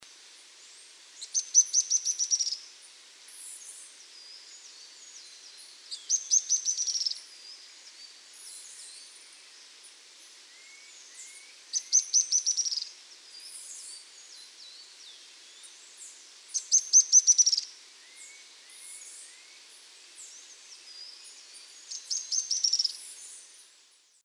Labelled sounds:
Pallid Spinetail (Cranioleuca pallida)
- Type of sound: song
- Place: Itatiaia National Park. Rio Maromba trail, Brazil
- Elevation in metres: 1300
- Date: 2008-11-15 05:59